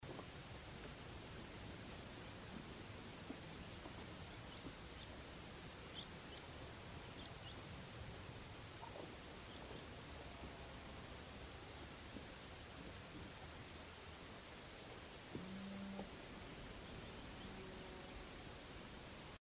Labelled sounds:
Meadow Pipit (Anthus pratensis)
- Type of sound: call
- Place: São Facundo e Vale das Mós, Abrantes, Santarém, Portugal
- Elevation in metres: 200
- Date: 2013-12-15 10:00